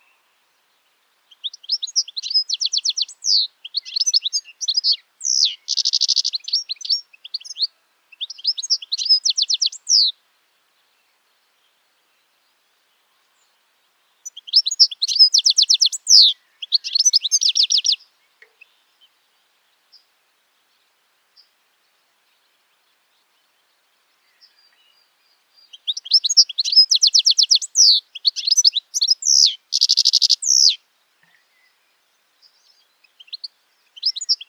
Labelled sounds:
European Goldfinch (Carduelis carduelis)
- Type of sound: song